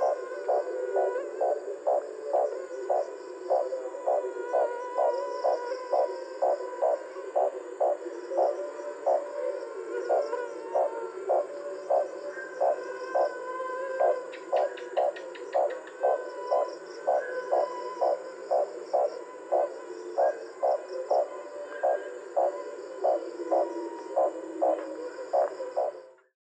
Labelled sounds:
Large-tailed Nightjar (Caprimulgus macrurus)